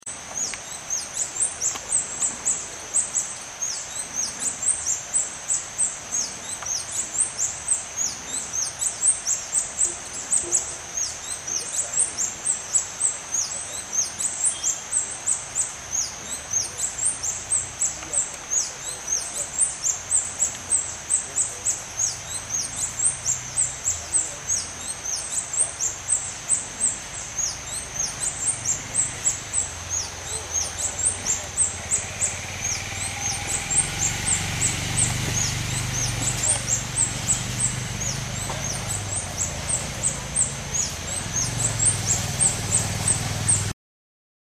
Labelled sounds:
Grey-chinned Hermit (Phaethornis griseogularis)
- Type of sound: call
- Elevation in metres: 520
- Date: 2009-09-17